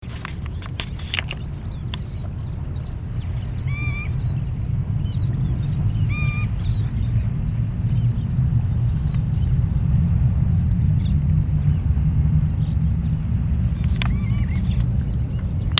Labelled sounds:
Willet (Tringa semipalmata)
- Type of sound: call
- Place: Lake Park (near Lewisville), Denton County, Texas, United States
- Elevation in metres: 160
- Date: 2016-07-16 09:30